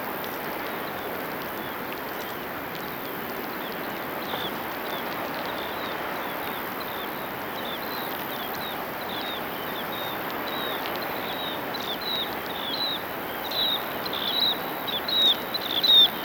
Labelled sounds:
Dunlin (Calidris alpina)
- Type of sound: flight call, nocturnal flight call
- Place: Ouessant, Finistère, Bretagne, France
- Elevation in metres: 30
- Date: 2020-08-18 01:00